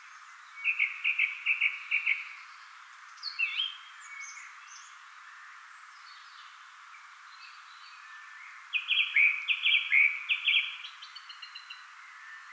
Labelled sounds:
Song Thrush (Turdus philomelos)
- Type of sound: song